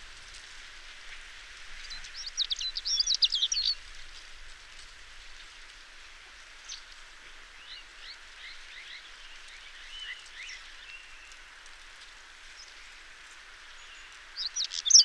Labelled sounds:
Siberian Stonechat (Saxicola maurus)
- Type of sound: song